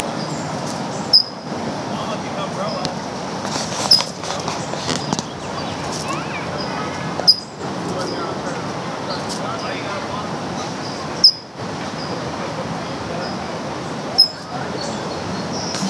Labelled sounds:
California Towhee (Melozone crissalis)
- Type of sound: call
- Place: Golden Gate Park, United States
- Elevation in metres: 40
- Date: 2017-05-06 13:00